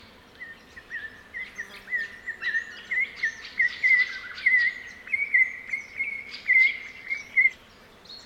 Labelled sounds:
Striped Honeyeater (Plectorhyncha lanceolata)
- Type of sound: song
- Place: Genowlan Rd, Glen Alice, New South Wales, Australia
- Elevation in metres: 320
- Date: 2013-10-16 09:00